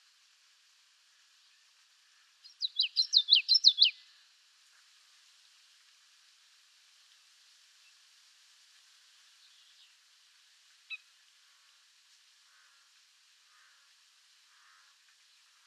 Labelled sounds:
Common Yellowthroat (Geothlypis trichas)
- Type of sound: song